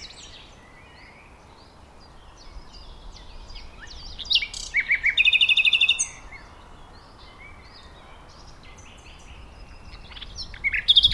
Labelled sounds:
Common Nightingale (Luscinia megarhynchos)
- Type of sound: song